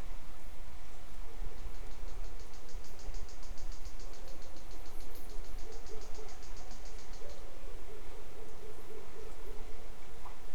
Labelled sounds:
Wren-like Rushbird (Phleocryptes melanops)
- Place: Estero Angachilla, Valdivia., Chile
- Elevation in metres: 10
- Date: 2023-01-05 04:00